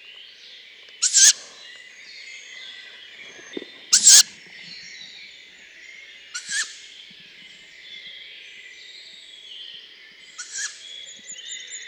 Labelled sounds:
Tawny Owl (Strix aluco)
- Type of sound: begging call